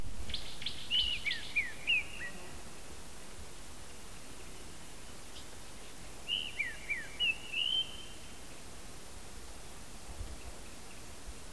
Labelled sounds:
Mocking Cliff Chat (Thamnolaea cinnamomeiventris)
- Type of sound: song
- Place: Grahamstown (near Alicedale), Western District, Eastern Cape, South Africa
- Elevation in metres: 340
- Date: 2015-03-15 12:30
- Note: Bird sitting on a large boulder in a stone quarry